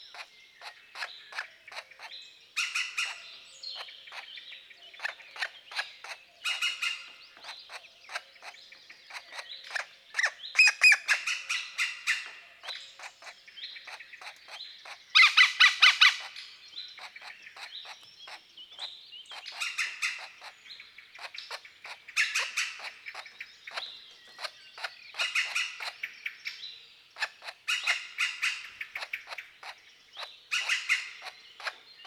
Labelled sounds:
European Green Woodpecker (Picus viridis)